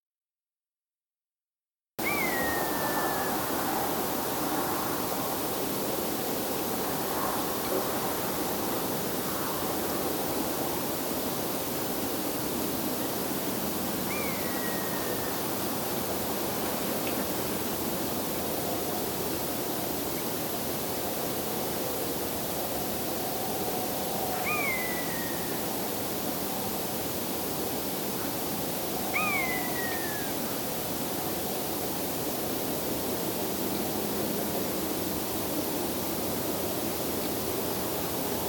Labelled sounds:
Common Buzzard (Buteo buteo)
- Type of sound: call
- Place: Bird Safari Sweden's Buzzard Hide in Salbohed, Sweden
- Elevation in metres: 70
- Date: 2021-02-12 13:00
- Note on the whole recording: Recorded with my ZOOM H5 Handy Recorder with a ZOOM SSH-6 Shotgun. High Pas Filter applied with Audacity. I think this is a call